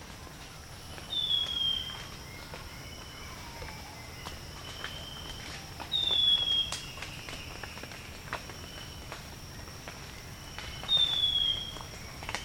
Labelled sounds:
Collared Gnatwren (Microbates collaris)